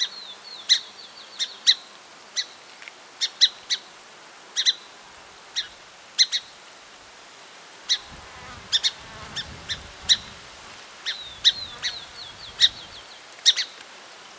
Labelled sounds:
Song Sparrow (Melospiza melodia)
- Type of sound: call